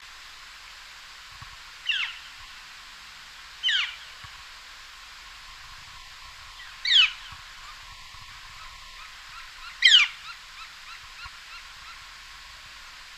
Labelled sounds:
Gilded Flicker (Colaptes chrysoides)
- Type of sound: call
- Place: Saguaro National Park, AZ, United States
- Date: 2007-02-15 17:05
- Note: ID certainty 100%. (Archiv. tape 500 side A track 147 seq. A)